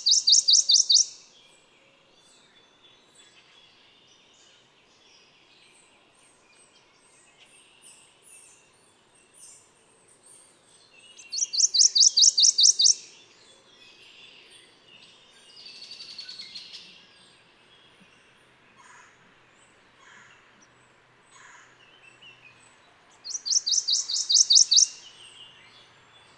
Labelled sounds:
Prothonotary Warbler (Protonotaria citrea)